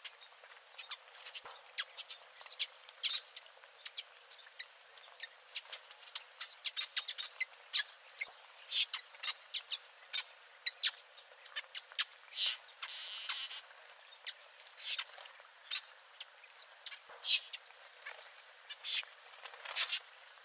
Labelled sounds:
Black-headed Weaver (Ploceus melanocephalus)